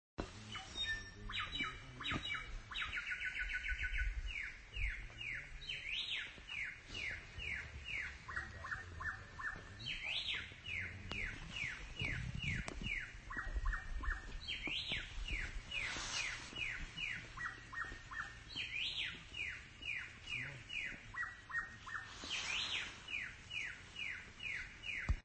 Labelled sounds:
Bare-throated Whistler (Pachycephala nudigula)
- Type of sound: song
- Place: Langke Rembong, Manggarai, Nusa Tenggara Timur, Indonesia
- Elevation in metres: 1700
- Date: 2018-10-03 06:00